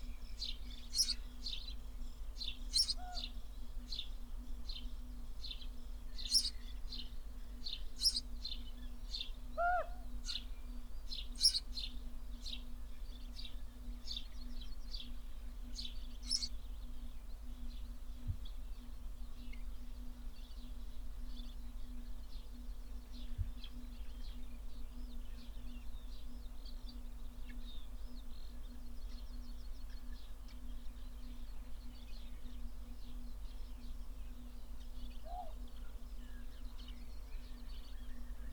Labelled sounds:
Northern Raven (Corvus corax)
- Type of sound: nocturnal flight call
- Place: Kristinelund, Mörbylånga Municipality, Kalmar län, Sweden
- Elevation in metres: 20
- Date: 2022-05-18 04:03
- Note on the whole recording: 5 unidentified calls of a bird flying over just before dawn with House Sparrow calling predominately and the distraction of a wind turbine nearby in the recording. Any comments regarding id of this bird would be gratefully received